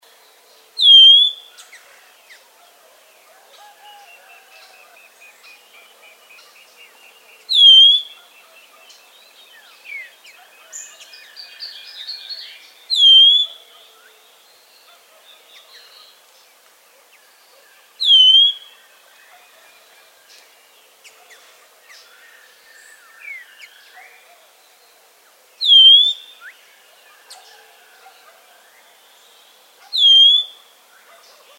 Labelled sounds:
Plumbeous-backed Thrush (Turdus reevei)
- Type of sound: call
- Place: Jorupe reserve, east of Macará, Loja, Ecuador
- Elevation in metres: 620
- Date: 2003-01-26 09:30